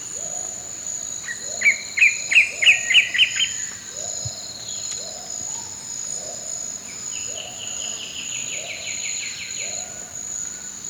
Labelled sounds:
Black Antbird (Cercomacroides serva)
- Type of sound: song